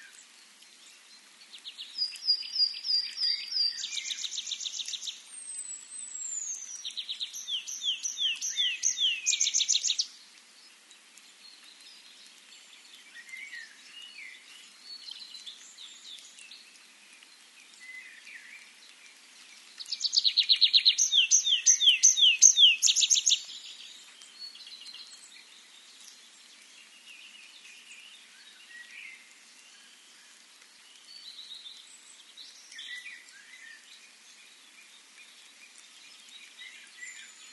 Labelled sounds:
Tree Pipit (Anthus trivialis)
- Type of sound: song